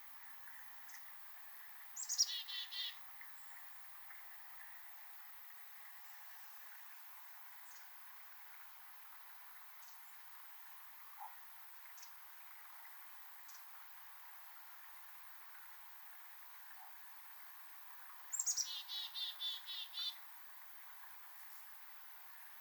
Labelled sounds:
Black-capped Chickadee (Poecile atricapillus)
- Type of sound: call, song
- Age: adult
- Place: Corrales, Sandoval County, New Mexico, United States
- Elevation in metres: 1500
- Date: 2020-01-29 16:30
- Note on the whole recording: Individual singing from scrub and brush (willows, Foresteria sp., Russian Olive, etc.) along bank of Corrales Clear Ditch (flowing), while foraging alone. Remained in one general location (encompassed by 5m box) and would rummage through various branches before moving a meter or so and resuming). Singing with a few calls interspersed. Sandhill cranes audible (barely) in background; gurgling of flowing water also audible. Recorded using a cell phone (Samsung S8+), introduced into Audacity, 700Hz high-pass filter added along with some amplfication (no noise reduction used)